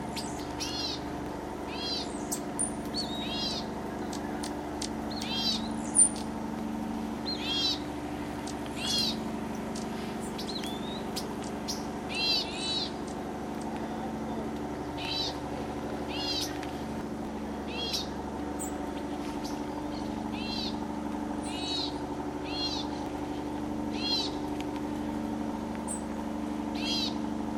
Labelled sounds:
Masked Gnatcatcher (Polioptila dumicola)
- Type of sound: call
- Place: Sinop, Ponte do rio Teles Pires, Mato Grosso, Brazil
- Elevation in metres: 320
- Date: 2023-02-17 10:41